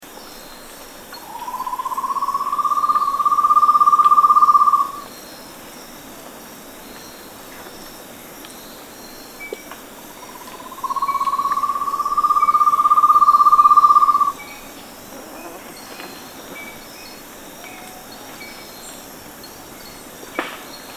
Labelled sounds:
Buff-fronted Owl (Aegolius harrisii)
- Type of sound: canto
- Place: Hotel Remanso, Guaramiranga-CE, Ceará, Brazil
- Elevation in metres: 850
- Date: 2016-11-29 18:05
- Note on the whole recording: habitat:Mata Úmida; recorder:Sony PCM-M10; microphone:Sennheiser ME-066; volume setting:7.; weather:Estrelado